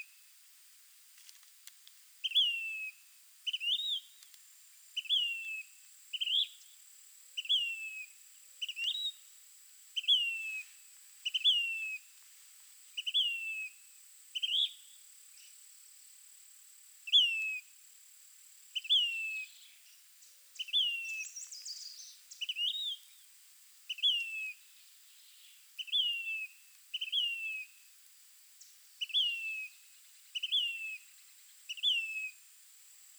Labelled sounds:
Say's Phoebe (Sayornis saya)
- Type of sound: song